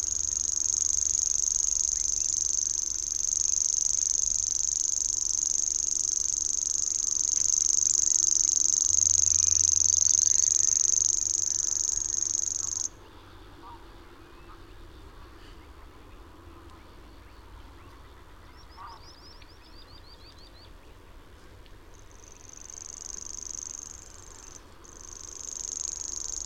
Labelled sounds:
Common Grasshopper Warbler (Locustella naevia)
- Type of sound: song